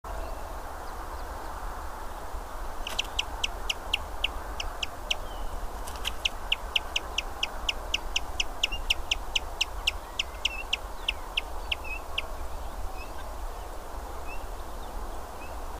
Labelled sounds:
Black-winged Kite (Elanus caeruleus)
- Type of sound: call, flight call
- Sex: female, male
- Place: espartinas, sevilla, andalucía, Spain
- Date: 2017-01-07